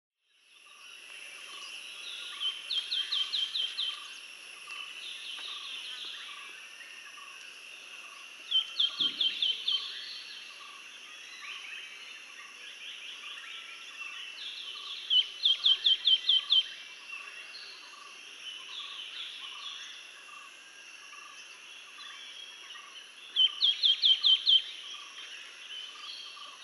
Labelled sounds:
Square-tailed Bulbul (Hypsipetes ganeesa)